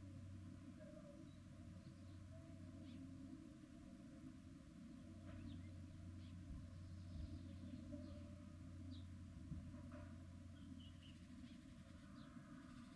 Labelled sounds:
Song Thrush (Turdus philomelos)
- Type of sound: song